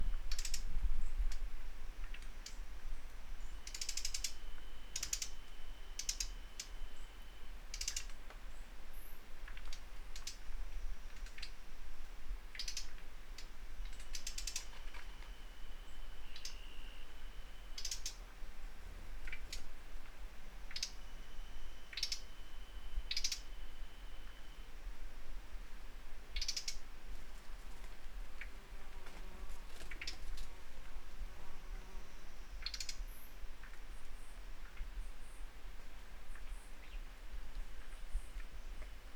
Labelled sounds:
Grey-breasted Wood Wren (Henicorhina leucophrys)
- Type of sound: call
- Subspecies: leucophrys
- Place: RNA Arrierito Antioqueño, Anorí, Antioquia, Colombia
- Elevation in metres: 1650
- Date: 2011-01-28 10:43